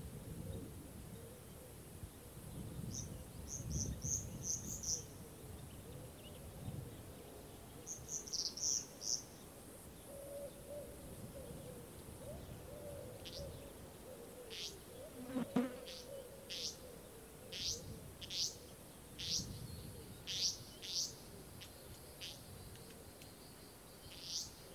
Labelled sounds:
Cyprus Wheatear (Oenanthe cypriaca)